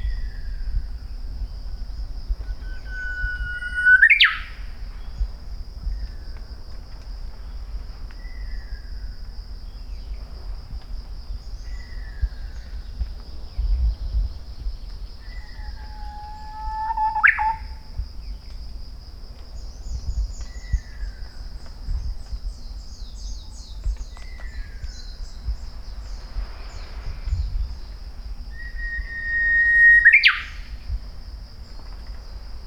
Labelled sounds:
Japanese Bush Warbler (Horornis diphone)
- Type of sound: song